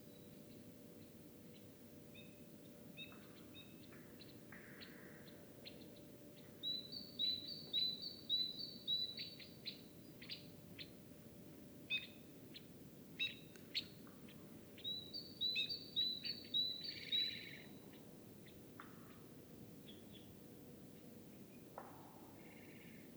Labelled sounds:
Two-barred Crossbill (Loxia leucoptera)
- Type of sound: call, flight call, song
- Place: Bäcksjön, Umeå, Västerbottens län, Sweden
- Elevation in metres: 70
- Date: 2018-03-23 08:00